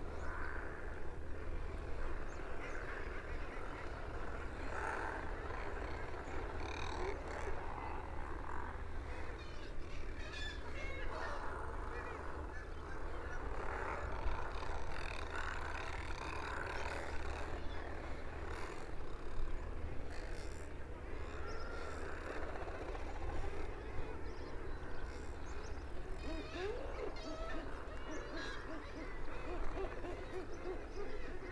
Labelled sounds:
Razorbill (Alca torda)
- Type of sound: call